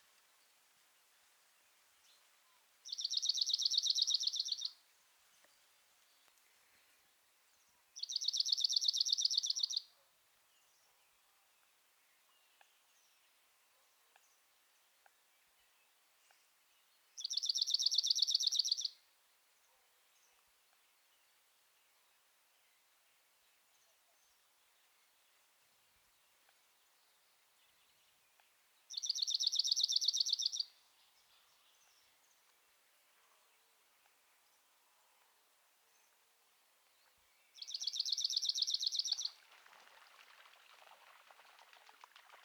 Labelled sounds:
Cirl Bunting (Emberiza cirlus)
- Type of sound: song